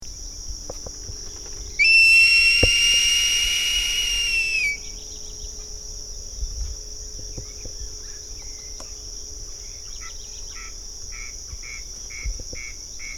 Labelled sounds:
Great Black Hawk (Buteogallus urubitinga)
- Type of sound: song
- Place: Minatitlan, refineria de SAnta Alejandrina, Veracruz, Mexico
- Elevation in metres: 10
- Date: 2011-06-30